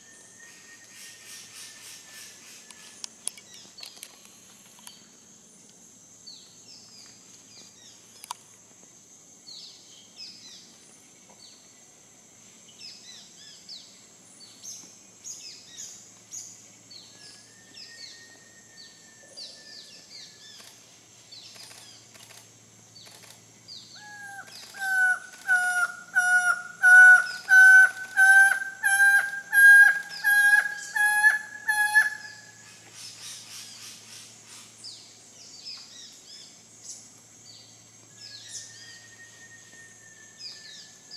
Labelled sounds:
Slaty-backed Forest Falcon (Micrastur mirandollei)
- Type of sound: song